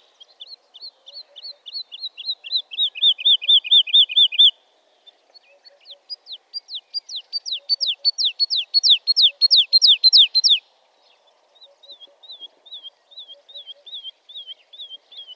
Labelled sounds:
Woodlark (Lullula arborea)
- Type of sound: song